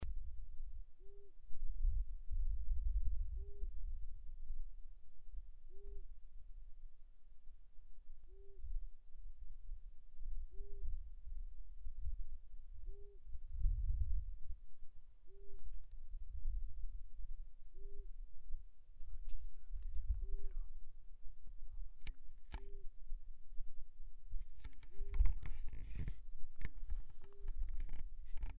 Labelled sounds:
Long-eared Owl (Asio otus)
- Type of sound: song
- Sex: male
- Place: Taldomsky District, Moskovskaya oblast, Russian Federation
- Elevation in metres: 60
- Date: 2014-04-26 23:30